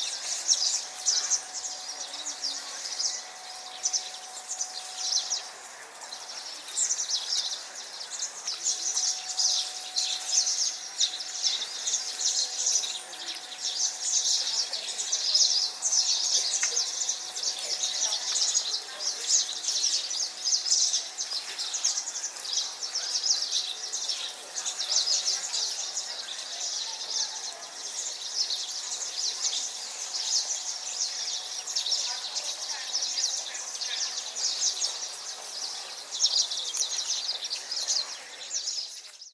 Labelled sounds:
House Sparrow (Passer domesticus)